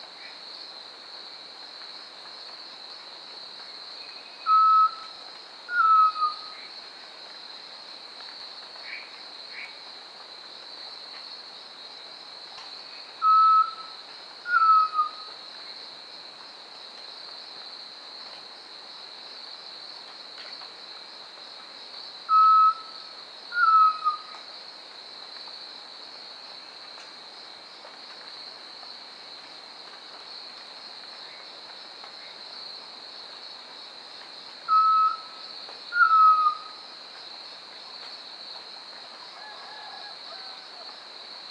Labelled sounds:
Mindanao Scops Owl (Otus mirus)
- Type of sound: song